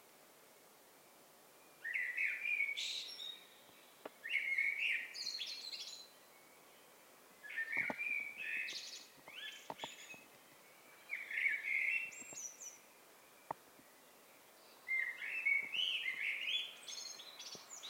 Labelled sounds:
Common Blackbird (Turdus merula)
- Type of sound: song